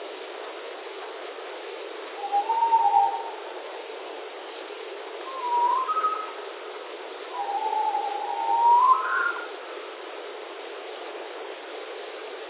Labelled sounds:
Tawny Owl (Strix aluco)